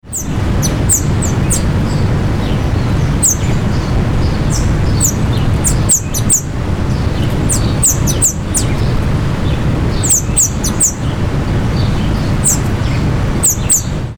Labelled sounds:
Burnished-buff Tanager (Stilpnia cayana)
- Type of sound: song
- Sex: male
- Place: Comandatuba Island, Una, Bahia, Brazil
- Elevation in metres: 0
- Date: 2009-01-30